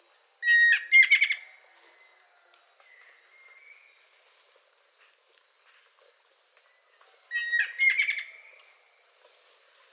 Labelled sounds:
Hook-billed Kingfisher (Melidora macrorrhina)
- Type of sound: call
- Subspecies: quadricolor
- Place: Nimbokrang, Papua, Indonesia
- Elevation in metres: 70
- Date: 2017-09-23 06:30